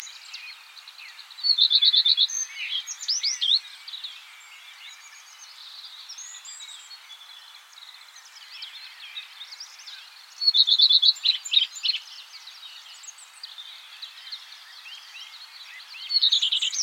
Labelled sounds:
Common Redstart (Phoenicurus phoenicurus)
- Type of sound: song
- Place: Hesse (near Viernheim), Darmstadt, Hessen, Germany
- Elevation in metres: 100
- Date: 2017-04-08 08:00